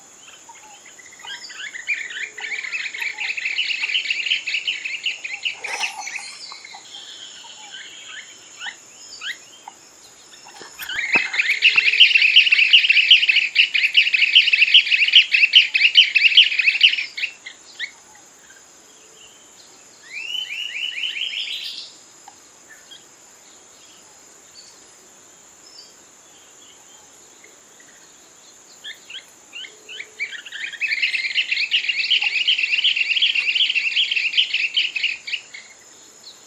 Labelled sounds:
Yellow Tyrannulet (Capsiempis flaveola)
- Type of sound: song
- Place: Setor Samambaia, mata seca, perto da UFG-Agronomia, Goiânia-Goiás, Brazil
- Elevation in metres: 750
- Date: 2019-05-31 10:23